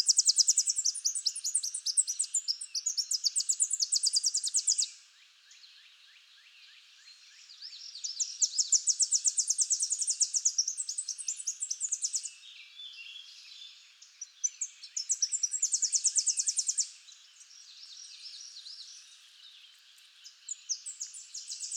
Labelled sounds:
Tennessee Warbler (Leiothlypis peregrina)